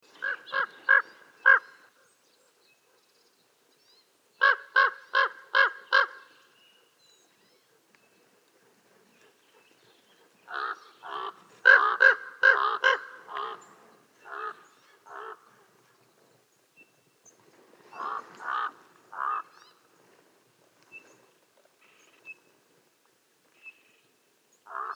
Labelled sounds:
Northern Raven (Corvus corax)
- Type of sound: call
- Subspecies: sinuatus
- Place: Silver Creek, Cave Creek Canyon, Cochise County, Arizona, United States
- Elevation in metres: 1500
- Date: 2022-11-23 07:42